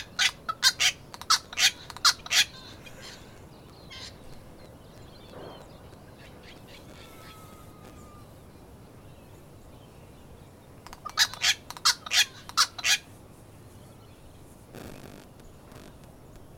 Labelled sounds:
Little Wattlebird (Anthochaera chrysoptera)
- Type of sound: call